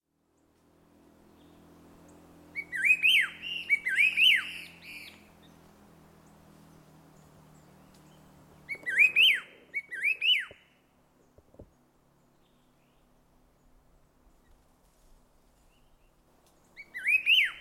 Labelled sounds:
Brown-capped Laughingthrush (Trochalopteron austeni)
- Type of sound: song
- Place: Mindat, Chin State, Myanmar
- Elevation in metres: 2600
- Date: 2016-03-31 13:00
- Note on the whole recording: Two in very dense roadside bamboo; coming out in response to tape